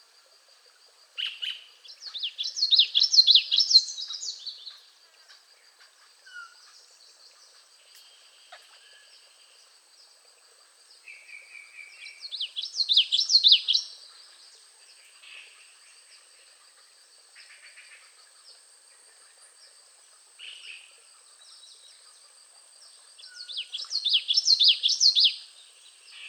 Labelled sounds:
Common Yellowthroat (Geothlypis trichas)
- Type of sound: song